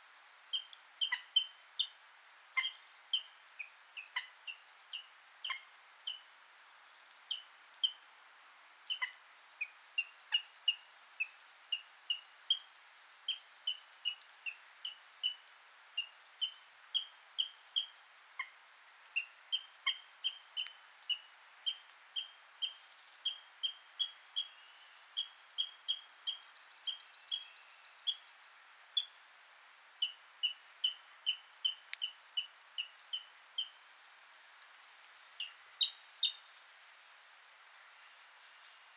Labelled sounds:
Water Rail (Rallus aquaticus)
- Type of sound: call